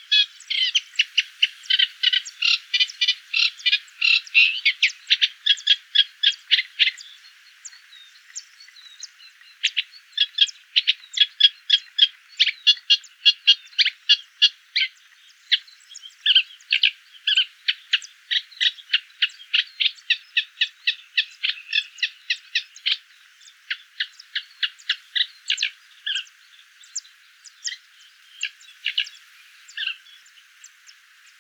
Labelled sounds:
Eurasian Reed Warbler (Acrocephalus scirpaceus)
- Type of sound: song